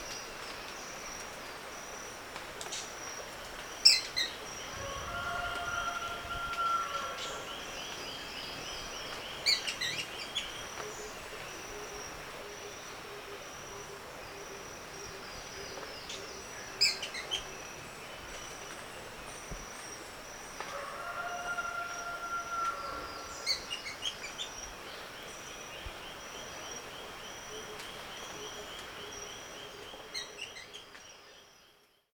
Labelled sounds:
Wedge-billed Woodcreeper (Glyphorynchus spirurus)
- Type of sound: call